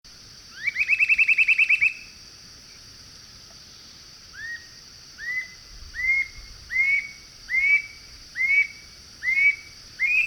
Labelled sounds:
Grey-hooded Attila (Attila rufus)
- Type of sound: song
- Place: Condomínio Fazenda da Ilha, Embu-guaçu - SP, Brazil
- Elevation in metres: 500
- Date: 2011-01-19 08:50